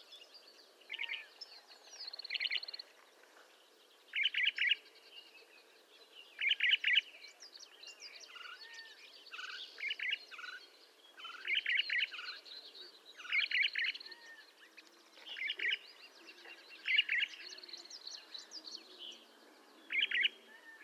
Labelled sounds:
Northern Mockingbird (Mimus polyglottos)
- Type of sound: song
- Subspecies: polyglottos
- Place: San Bernardino National Wildlife Refuge, Cochise County, Arizona, United States
- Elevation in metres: 1100
- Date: 2020-05-31 07:03